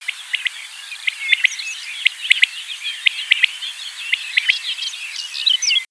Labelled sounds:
Common Quail (Coturnix coturnix)
- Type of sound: song
- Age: adult
- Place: Raistinger Wiesen, near Dießen, Oberbayern, Bayern, Germany
- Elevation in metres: 550
- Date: 2022-06-05 06:32